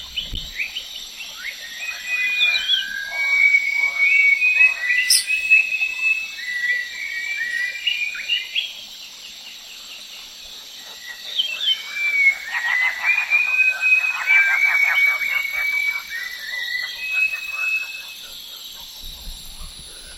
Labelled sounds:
Sooty-capped Babbler (Malacopteron affine)
- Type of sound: song
- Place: Borneo Rainforest Lodge, Danum Valley, Sabah, Borneo, Malaysia
- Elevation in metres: 170
- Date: 2015-01-15 07:30
- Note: Several birds singing here